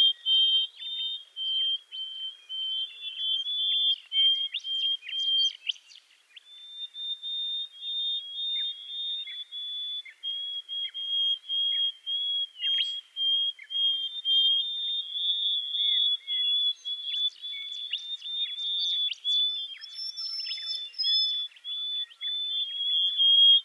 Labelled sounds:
Pied Honeyeater (Certhionyx variegatus)
- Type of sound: song